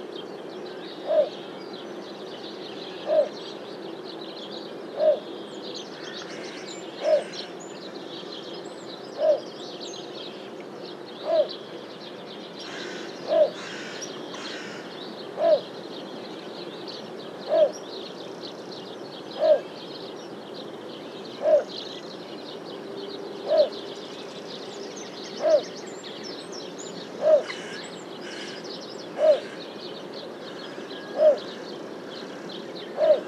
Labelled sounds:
Little Bittern (Ixobrychus minutus)
- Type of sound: song